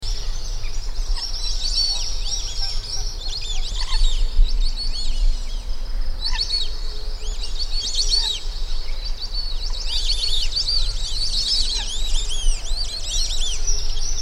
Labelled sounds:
White-faced Whistling Duck (Dendrocygna viduata)
- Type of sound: flight call, song
- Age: adult
- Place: Reserva Ecológica dos Petroleiros, Tinguá, Nova Iguaçu, RJ, Brazil
- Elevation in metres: 100
- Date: 2020-07-26 07:00